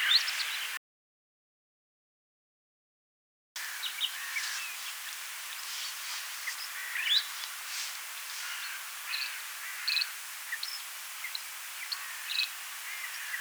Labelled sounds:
Great Grey Shrike (Lanius excubitor)
- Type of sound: imitation, song
- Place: Feldmark Hagenheim/Hofstetten, near Landsberg, Oberbayern, Bayern, Germany
- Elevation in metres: 650
- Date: 2015-10-24 09:58
- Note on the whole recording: In a big hedge in the fields on a very noisy day, so I had to work with HPF. Since 5. October I am watching here a Great Grey Shrike, I recorded his call (XC287418) but didn't expect to hear him sing. I was fascinated from the subsong-like, ventriquolizing quality of this voice(s) and the "foreign" Chiffchaff calls. In the forum the mystery of his identity could be solved, special thanks to Jarek Matusiak!